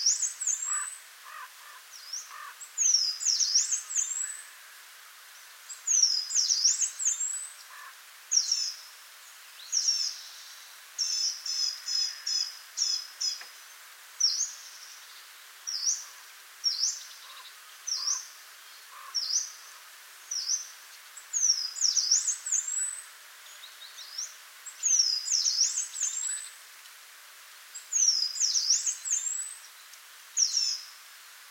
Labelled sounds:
Yellow-browed Warbler (Phylloscopus inornatus)